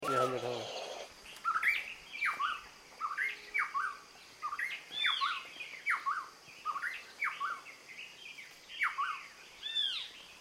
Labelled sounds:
Red-billed Scimitar Babbler (Pomatorhinus ochraceiceps)
- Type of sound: call, song
- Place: Near Km 14, Mishmi Hills, Arunachal Pradesh, India
- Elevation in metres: 750
- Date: 2019-04-11 16:16